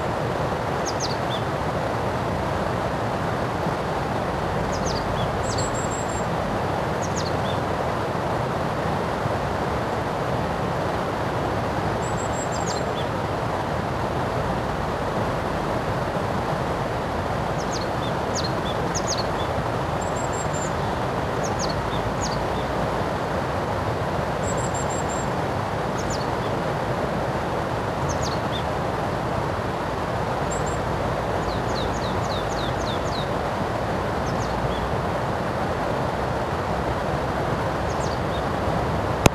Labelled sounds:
Marsh Tit (Poecile palustris)
- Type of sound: song